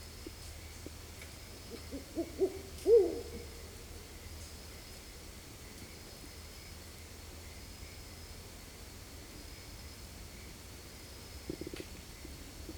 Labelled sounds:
Black-banded Owl (Strix huhula)